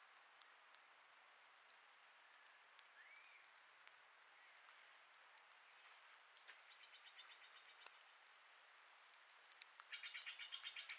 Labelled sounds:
Steller's Jay (Cyanocitta stelleri)
- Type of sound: call